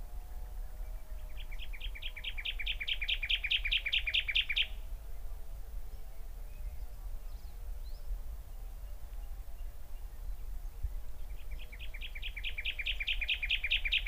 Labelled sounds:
Bangwa Forest Warbler (Bradypterus bangwaensis)
- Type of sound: song